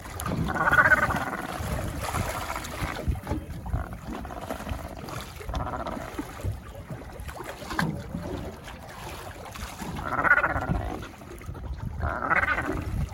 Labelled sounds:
Antipodean Albatross (Diomedea antipodensis)
- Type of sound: call, aggression
- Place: Kaikoura, New Zealand
- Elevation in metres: 0
- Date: 2020-01-25 10:00